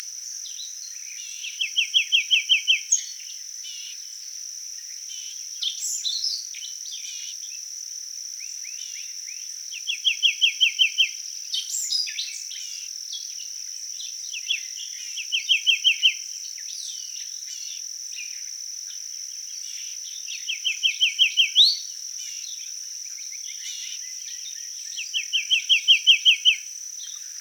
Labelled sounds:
Golden Vireo (Vireo hypochryseus)
- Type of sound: song
- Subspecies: hypochryseus
- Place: San Andrés de la Cal, Morelos, Mexico
- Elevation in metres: 1600
- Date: 2020-08-22 07:00